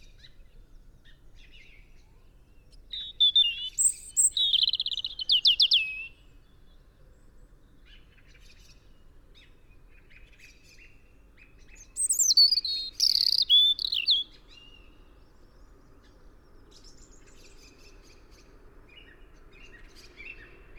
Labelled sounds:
European Robin (Erithacus rubecula)
- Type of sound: song